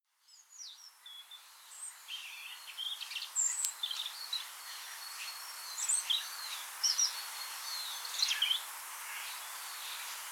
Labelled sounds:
European Robin (Erithacus rubecula)
- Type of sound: song, subsong
- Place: Arnhem, Arnhem, Gelderland, Netherlands
- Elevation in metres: 10
- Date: 2019-02-14 08:26
- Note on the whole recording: silently singing in the backyard